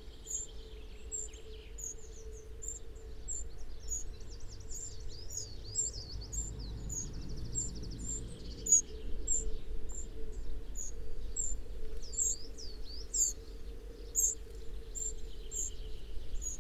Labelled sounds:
Eurasian Wren (Troglodytes troglodytes)
- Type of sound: call